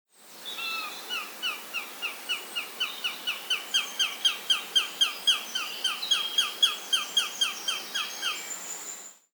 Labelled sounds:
Eurasian Sparrowhawk (Accipiter nisus)
- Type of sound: call
- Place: Ireland, Kingscourt, County Cavan
- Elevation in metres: 60
- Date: 2021-05-10 08:00